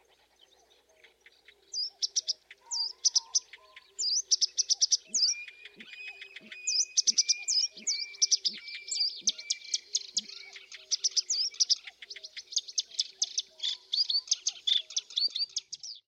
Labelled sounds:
Black-browed Reed Warbler (Acrocephalus bistrigiceps)
- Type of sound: song